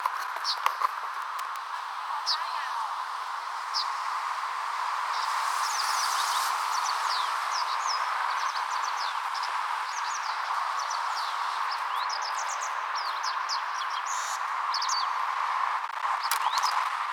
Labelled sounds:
Japanese Wagtail (Motacilla grandis)
- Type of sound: call, song
- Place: Honshu (near Kyoto), Kyoto, Japan
- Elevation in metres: 40
- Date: 2019-07-29 17:46
- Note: High-pass filter: 1000Hz Tascam DR100 internal Unidirectional microphone ~20m With human noise in the background